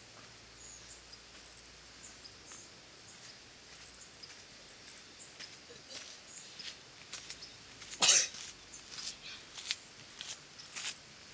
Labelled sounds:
Mediterranean Flycatcher (Muscicapa tyrrhenica)
- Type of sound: call